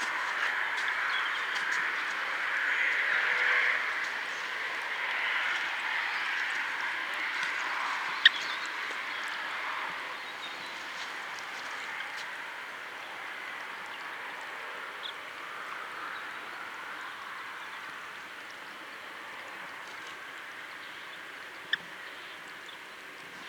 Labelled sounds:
Kentish Plover (Charadrius alexandrinus)
- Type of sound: "kup" call, call
- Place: Dragey-Ronthon, Manche, Normandy, France
- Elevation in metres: 10
- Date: 2019-08-24 22:00